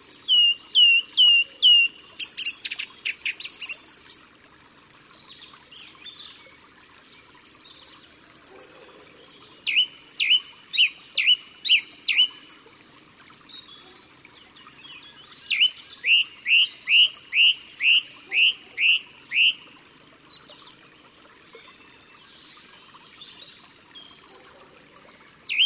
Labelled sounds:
Song Thrush (Turdus philomelos)
- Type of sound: song